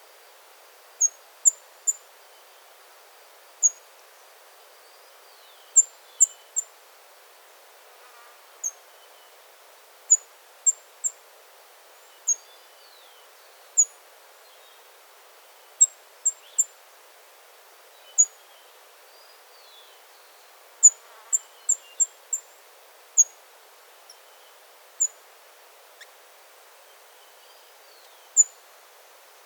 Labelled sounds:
Indigo Flowerpiercer (Diglossa indigotica)
- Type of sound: call